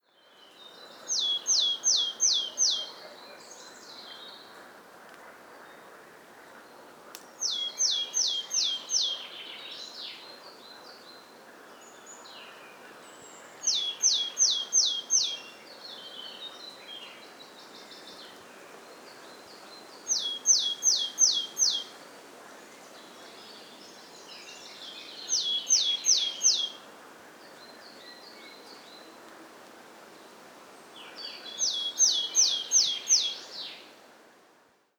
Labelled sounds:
Willow Tit (Poecile montanus)
- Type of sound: song
- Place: Neuvic, Corrèze, Nouvelle-Aquitaine, France
- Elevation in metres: 600
- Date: 2019-06-02 16:00
- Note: Reacting to playback. High-pass filtered